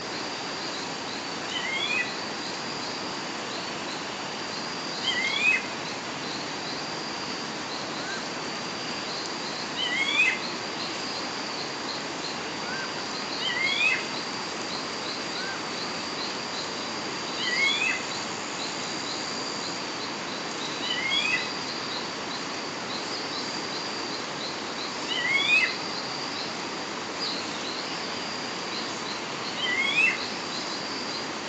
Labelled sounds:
Spectacled Thrush (Turdus nudigenis)
- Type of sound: call
- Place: Santa María, Boyacá, Colombia
- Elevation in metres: 800
- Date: 2016-05-16 15:15